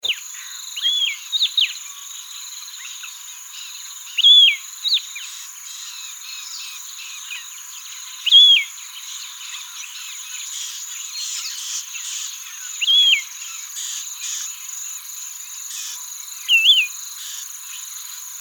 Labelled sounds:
Yellow-throated Longclaw (Macronyx croceus)
- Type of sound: call
- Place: Zvimba, Mashonaland West Province, Zimbabwe
- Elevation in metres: 1200
- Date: 2018-06-02 11:30